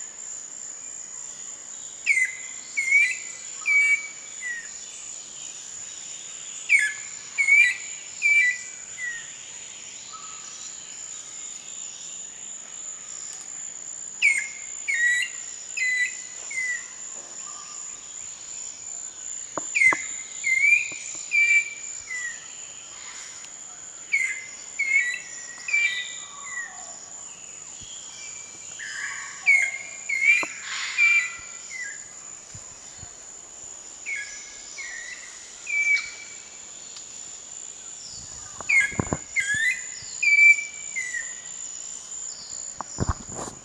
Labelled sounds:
Blue-breasted Kingfisher (Halcyon malimbica)
- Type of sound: song
- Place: Santo António, Pagué, Príncipe, Sao Tome
- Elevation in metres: 160
- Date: 2016-07-17 17:30